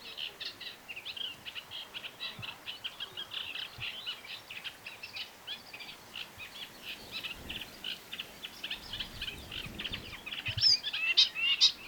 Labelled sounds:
Eurasian Reed Warbler (Acrocephalus scirpaceus)
- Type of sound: song